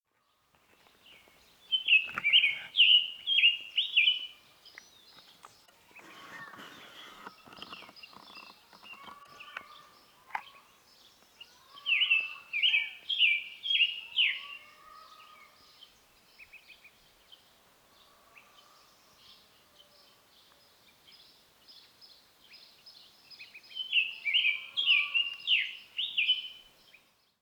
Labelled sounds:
Summer Tanager (Piranga rubra)
- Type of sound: song
- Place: Beaver Dam Wash, Washington County, Utah, United States
- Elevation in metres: 850
- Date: 2013-05-12 09:00
- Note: Male singing from top of a Fremont Cottonwood